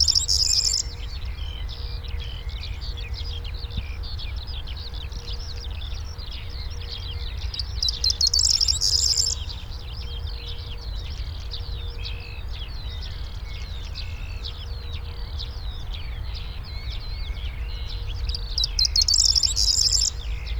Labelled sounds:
Corn Bunting (Emberiza calandra)